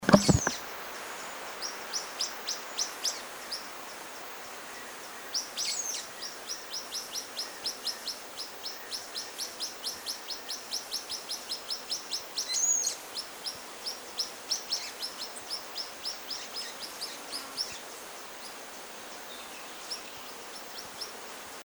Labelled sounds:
Sulphur-bellied Flycatcher (Myiodynastes luteiventris)
- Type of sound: call
- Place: Cockscomb Basin Jaguar Preserve, Dangriga Prov., Belize
- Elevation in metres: 70
- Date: 1994-03-15